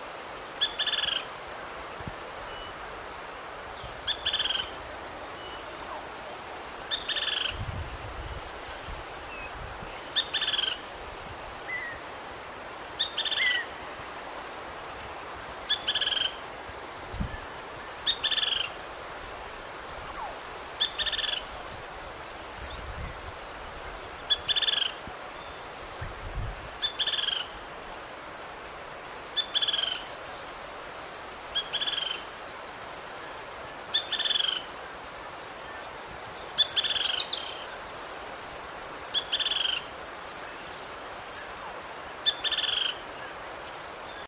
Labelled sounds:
Dark-breasted Spinetail (Synallaxis albigularis)
- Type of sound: song